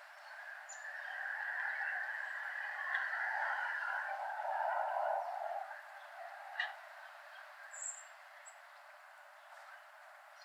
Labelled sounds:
Common Blackbird (Turdus merula)
- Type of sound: call